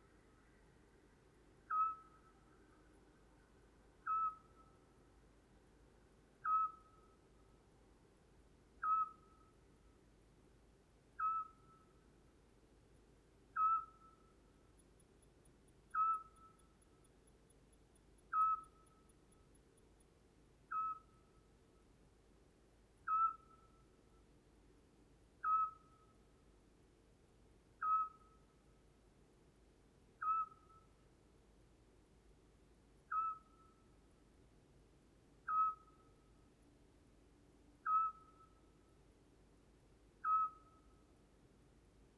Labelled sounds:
Eurasian Scops Owl (Otus scops)
- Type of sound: song